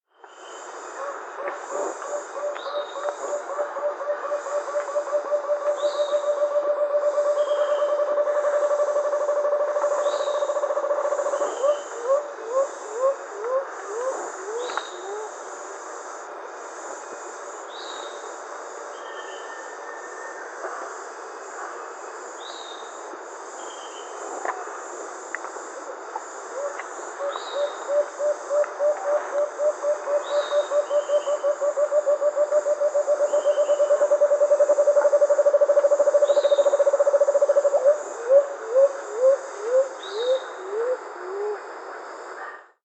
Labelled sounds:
Striated Antthrush (Chamaeza nobilis)
- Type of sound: song
- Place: La Selva lodge, Napo 200 -, Ecuador
- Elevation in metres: 300
- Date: 1992-12-23 09:00